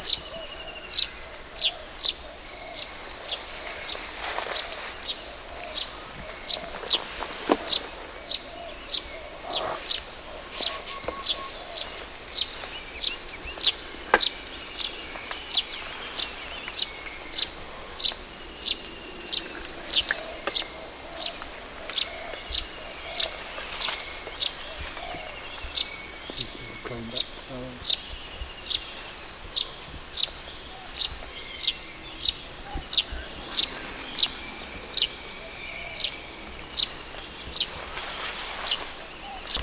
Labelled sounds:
Plain-backed Sparrow (Passer flaveolus)
- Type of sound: song
- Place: Tmat Boey, Preah Vihear Province, Cambodia
- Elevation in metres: 70
- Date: 2015-02-07 08:00